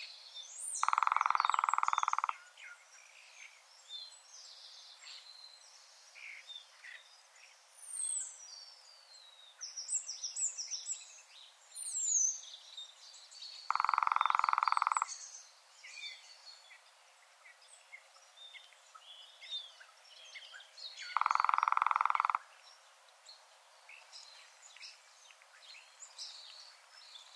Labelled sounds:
Lesser Spotted Woodpecker (Dryobates minor)
- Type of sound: drumming